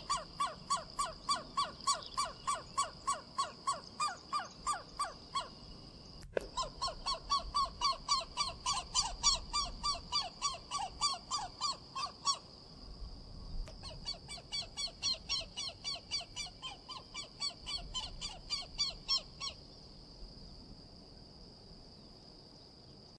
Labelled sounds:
Southern Lapwing (Vanellus chilensis)